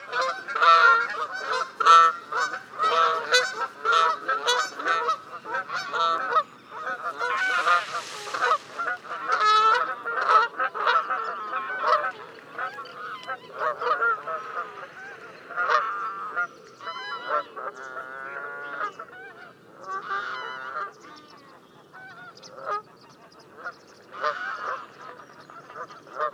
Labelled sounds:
Canada Goose (Branta canadensis)
- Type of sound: call, flight call
- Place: Great Britain (near Layer Breton), Essex, England, United Kingdom
- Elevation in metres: 20
- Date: 2023-07-20 06:30